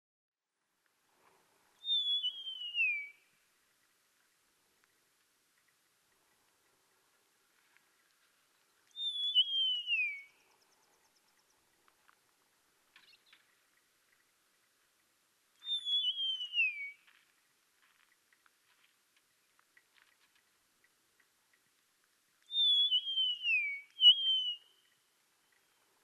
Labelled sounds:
Rosy-patched Bushshrike (Telophorus cruentus)
- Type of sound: song
- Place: Awash National Park, Ethiopia
- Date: 2015-12-05 11:00